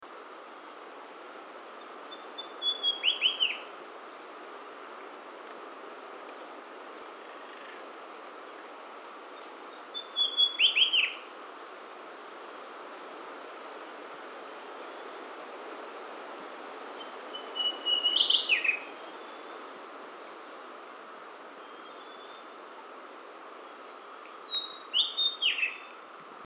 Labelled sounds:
Grey-bellied Tesia (Tesia cyaniventer)
- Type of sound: song
- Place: Tonkin; Fansipan Mts., near Sapa, O Qui Ho, Vietnam
- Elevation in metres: 1800
- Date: 2011-02-24 09:05
- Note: Great! Only Tesia seen and heard here